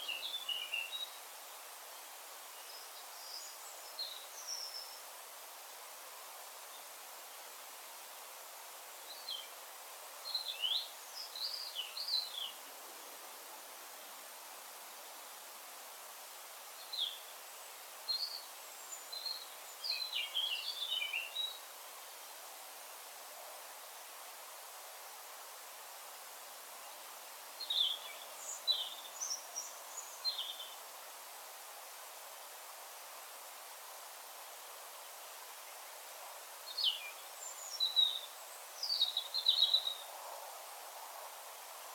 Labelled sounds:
European Robin (Erithacus rubecula)
- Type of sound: song